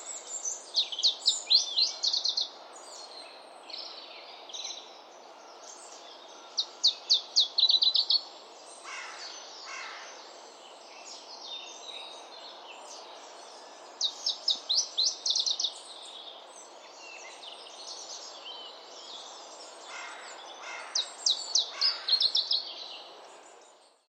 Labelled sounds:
Iberian Chiffchaff (Phylloscopus ibericus)
- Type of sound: song